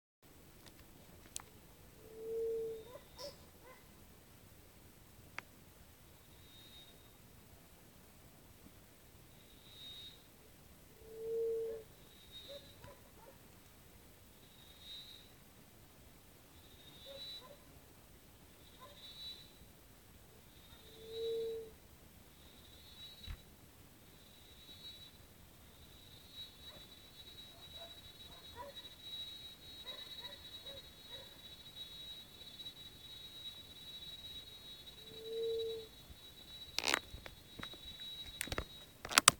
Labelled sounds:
White-tipped Dove (Leptotila verreauxi)
- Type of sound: song
- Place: Pé da Serra da corcunda do camelo.Minador-Pão de Açúcar-Alagoas-Brasil, Brazil
- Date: 2012-03-24 13:07